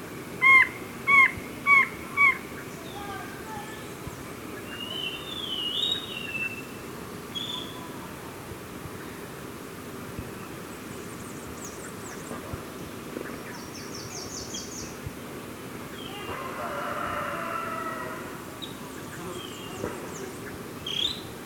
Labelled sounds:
Uniform Antshrike (Thamnophilus unicolor)
- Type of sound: duet